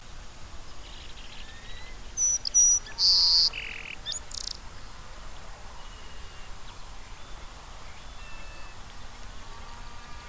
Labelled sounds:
Song Sparrow (Melospiza melodia)
- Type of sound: song
- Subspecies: mexicana
- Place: Almoloya marshes, México, Mexico
- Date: 2003-04-19 11:00
- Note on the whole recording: ID certainty 90%. (Archiv. tape 170 side A track 4 seq. A)